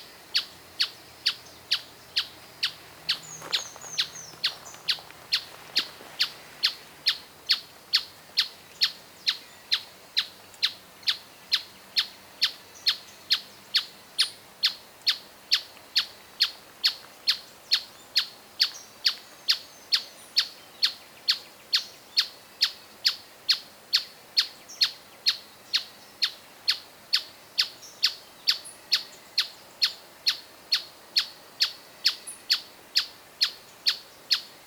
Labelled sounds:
Rock Tapaculo (Scytalopus petrophilus)
- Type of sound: song